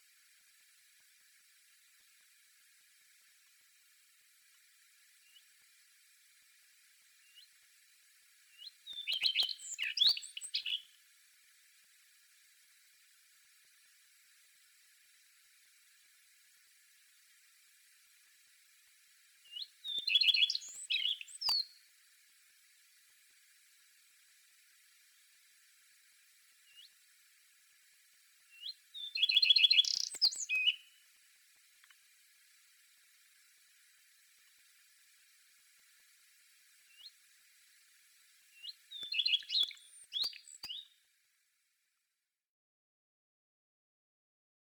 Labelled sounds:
Common Redstart (Phoenicurus phoenicurus)
- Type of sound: song